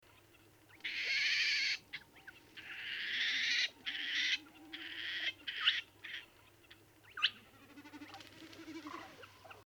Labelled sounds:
Common Snipe (Gallinago gallinago)
- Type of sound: call
- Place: Ryholm, Västergötland, Sweden
- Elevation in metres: 90
- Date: 2011-04-24 21:44